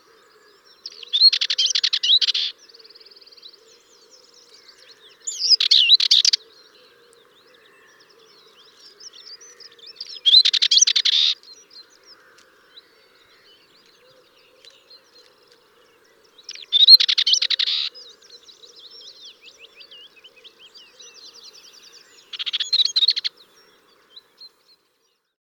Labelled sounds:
Dartford Warbler (Curruca undata)
- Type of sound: song